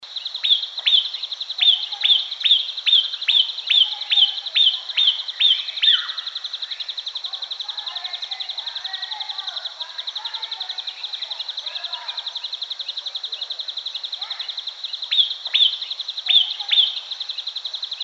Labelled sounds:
Black-headed Apalis (Apalis melanocephala)
- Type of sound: call
- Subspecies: melanocephala
- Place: Amani Mountain Reserve, Tanga, Tanzania
- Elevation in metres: 1100
- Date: 1999-09-11 07:15